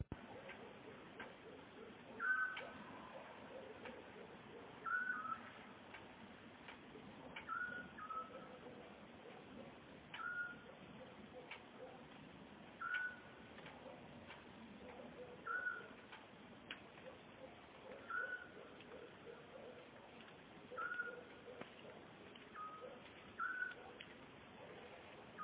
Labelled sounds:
Eurasian Scops Owl (Otus scops)
- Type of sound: call
- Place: Albeștii Pământeni, Comuna Albeștii de Argeș, Județul Argeș, Romania
- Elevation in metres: 694
- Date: 2019-04-28 00:00